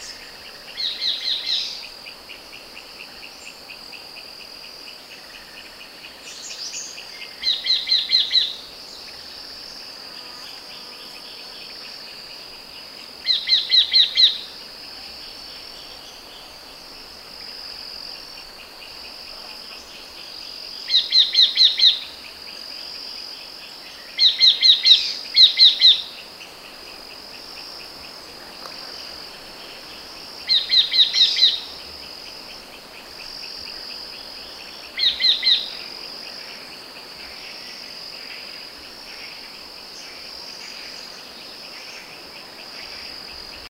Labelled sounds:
Black-collared Apalis (Oreolais pulcher)
- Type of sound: song